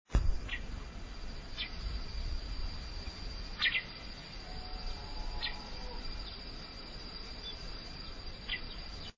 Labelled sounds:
Red Tanager (Piranga flava)
- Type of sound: call
- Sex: male
- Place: Estancias Cuenca, Felipe Yofre, Mercedes, Corrientes, Argentina
- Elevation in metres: 70
- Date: 1998-05-11 10:00
- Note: Calls from one adult male, open woodland near pastures